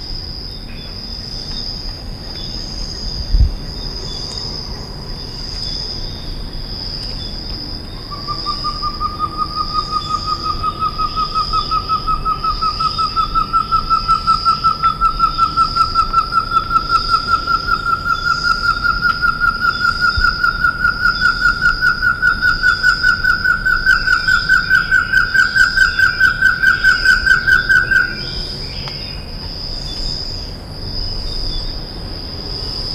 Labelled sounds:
Schwartz's Antthrush (Chamaeza turdina)
- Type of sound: song